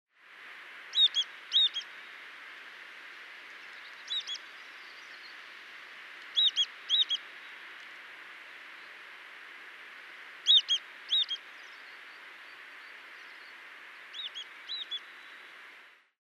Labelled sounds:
Cape Rockjumper (Chaetops frenatus)
- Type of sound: call
- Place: Rooi Els, Western Cape, South Africa
- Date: 2017-09-26 08:00